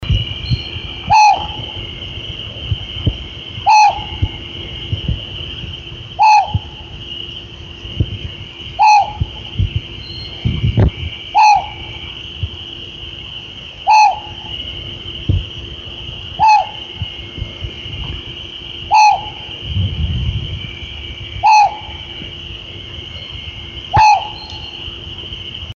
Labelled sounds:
Long-whiskered Owlet (Xenoglaux loweryi)
- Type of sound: call
- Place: Beirut, Peru
- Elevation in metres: 2500
- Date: 2010-04-22 21:00